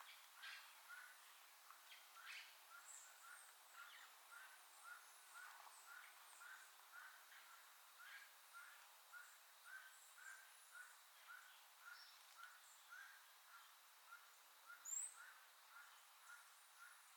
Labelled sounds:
Orange-breasted Fruiteater (Pipreola jucunda)
- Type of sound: call